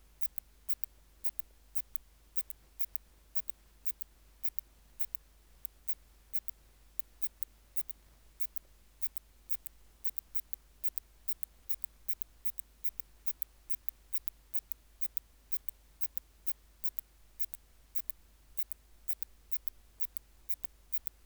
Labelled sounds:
Sickle-bearing Bush-cricket (Phaneroptera falcata)